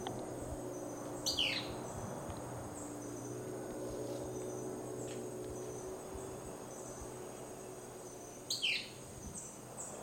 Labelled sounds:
Golden-collared Manakin (Manacus vitellinus)
- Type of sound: call
- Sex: male
- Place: Reserva Natural San Pedro, Buenaventura, Valle del Cauca, Colombia
- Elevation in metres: 50
- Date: 2009-05-29 16:00
- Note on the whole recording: OHM062A 1247. Macho en estrato medio revoloteando muy rápido en perchas delgadas. 10m del Mic